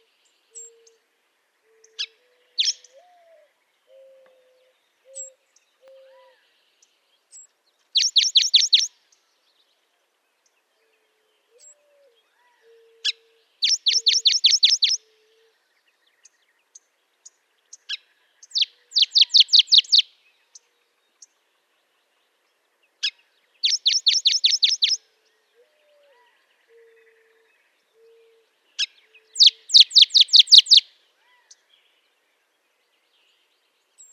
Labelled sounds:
Canyon Towhee (Melozone fusca)